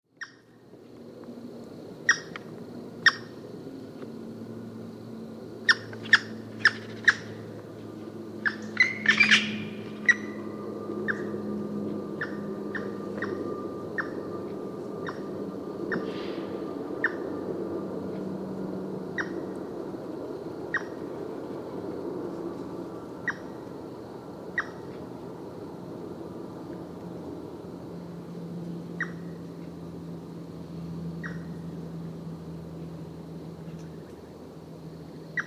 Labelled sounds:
Grey-headed Woodpecker (Picus canus)
- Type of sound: call
- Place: Viernheimer Heide, Germany
- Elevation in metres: 98
- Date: 2010-07-18 20:50